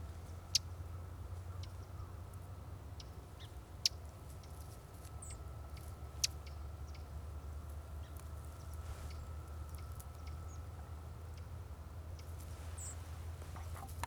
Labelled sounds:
Lincoln's Sparrow (Melospiza lincolnii)
- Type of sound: call, flight call
- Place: 4 (near Mansfield), Red River Parish, Louisiana, United States
- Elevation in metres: 40
- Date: 2014-12-10 15:08
- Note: Fol XC217358 Flight/location call from closest bird while sitting just after 0:04 then again toward end